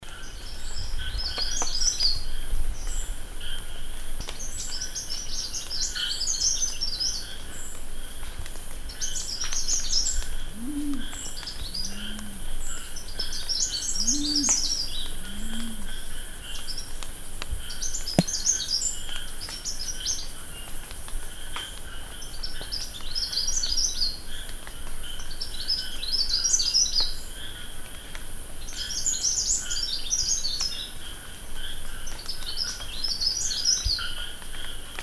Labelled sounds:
Island Leaf Warbler (Phylloscopus poliocephalus)
- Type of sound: song
- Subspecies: becki
- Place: Chupukama Ridge Guadalcanal 1470m, Solomon Islands
- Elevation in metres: 1480
- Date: 2015-09-12 16:24